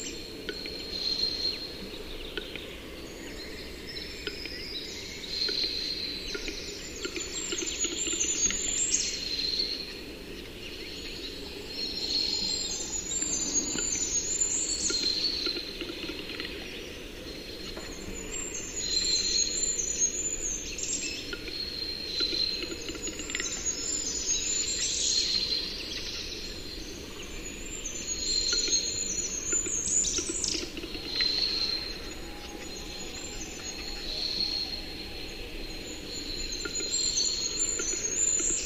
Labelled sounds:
Western Capercaillie (Tetrao urogallus)
- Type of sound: song